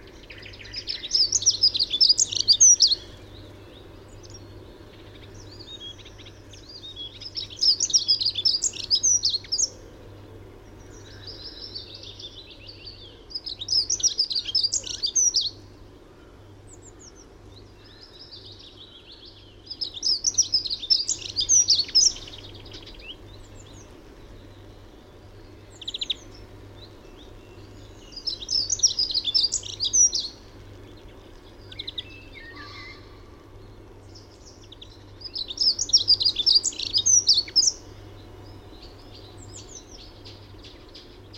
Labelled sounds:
Dunnock (Prunella modularis)
- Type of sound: song